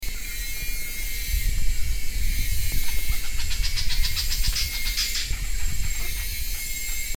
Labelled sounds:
Sooty Ant Tanager (Habia gutturalis)
- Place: El canon del Rio Claro, Antioquia, Colombia
- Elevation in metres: 600
- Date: 2008-02-05 10:35
- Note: Well, one bird, one call and no crest...not the stunner I expected!